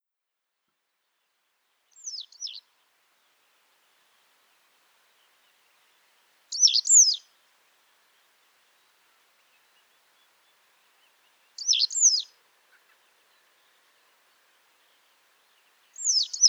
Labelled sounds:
Citrine Wagtail (Motacilla citreola)
- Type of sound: song
- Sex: male
- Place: Aardlapalu, Kastre Rural Municipality, Tartu maakond, Estonia
- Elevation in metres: 30
- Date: 2021-04-27 06:30